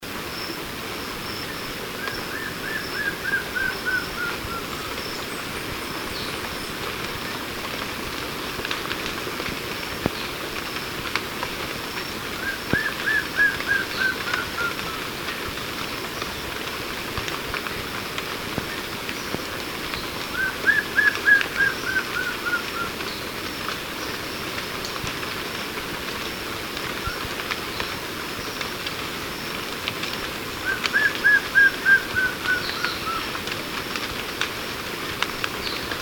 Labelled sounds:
White-streaked Antvireo (Dysithamnus leucostictus)
- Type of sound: song
- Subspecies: leucostictus
- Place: Napo: 13 km SE San Rafael, Ecuador
- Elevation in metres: 1200
- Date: 1990-11-04